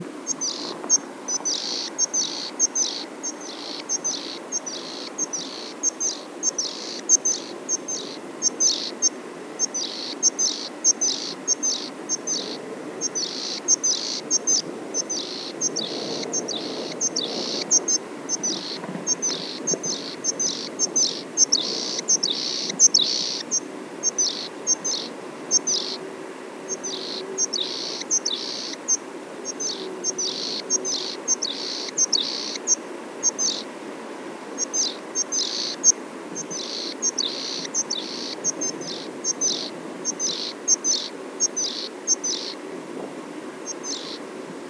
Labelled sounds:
Rock Wren (Salpinctes obsoletus)
- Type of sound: call
- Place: Dorr Canyon, San Gabriel Mountains, Los Angeles County, California, United States
- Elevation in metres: 2300
- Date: 2019-06-16 11:41
- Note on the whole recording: Recorded at a range of about 7 meters while the bird was perched atop a short Jeffrey pine along the side of the road. On a north-facing slope near a brook with willows, lots of rocks, and an open forest of Jeffrey pine, sugar pine, and white fir. Uncommon call that I had not heard previously. Equipment: Sony PCM-M10 recorder, Sennheiser ME62 microphone, and a Telinga 22 inch parabolic dish. Edits to the file: trimmed